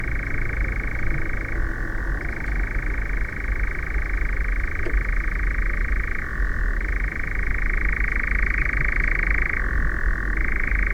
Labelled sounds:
European Nightjar (Caprimulgus europaeus)
- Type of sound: song
- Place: Våler kommune, Viken fylke, Norway
- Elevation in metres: 60
- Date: 2021-06-07 00:54